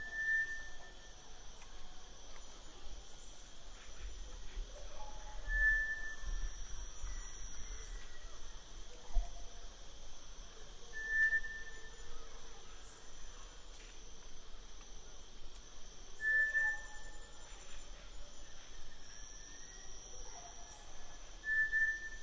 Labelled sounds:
Bartlett's Tinamou (Crypturellus bartletti)
- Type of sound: song